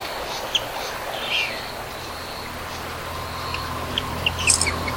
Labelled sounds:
Pearly-vented Tody-Tyrant (Hemitriccus margaritaceiventer)
- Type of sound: song
- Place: Rio Huallaga overlook, Picota, San Martin, Peru
- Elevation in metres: 440
- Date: 2014-05-20 12:00
- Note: Unseen tyrannid, I think, near the road. IDed by Dan Lane